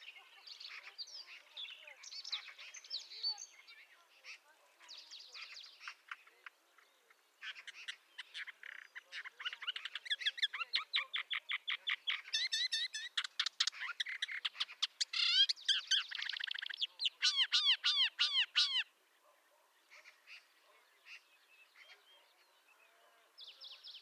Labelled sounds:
Thick-billed Warbler (Arundinax aedon)
- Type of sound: song